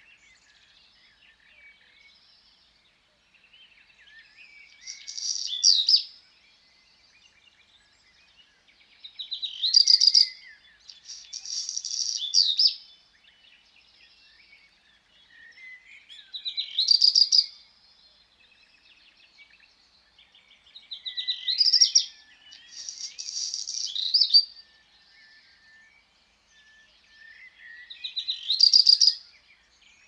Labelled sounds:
Black Redstart (Phoenicurus ochruros)
- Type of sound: song